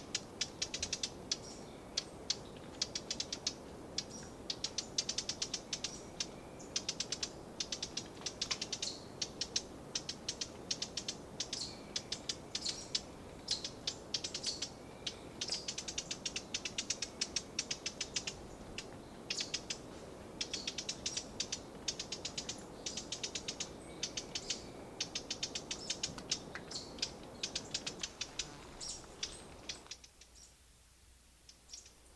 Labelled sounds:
Grey-breasted Wood Wren (Henicorhina leucophrys)